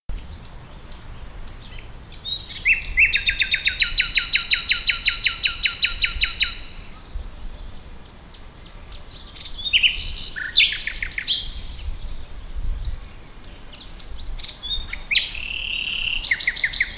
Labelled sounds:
Common Nightingale (Luscinia megarhynchos)
- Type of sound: song
- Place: Biscarrosse, Landes, Aquitaine, France
- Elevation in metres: 20
- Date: 2015-04-17 11:30
- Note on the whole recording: We saw the bird in the area about 30 minutes before this recording but not while singing. Song coming from thick vegetation along a canal between two lakes. It is always difficult for me to separate Turdus philomelos from Luscinia megarhynchos because some phrases are fairly similar, and here, because we saw the thrush too